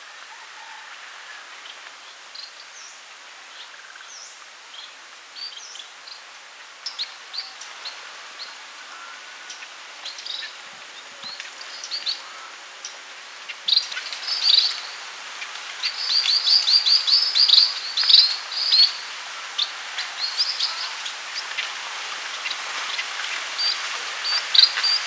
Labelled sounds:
White-rumped Munia (Lonchura striata)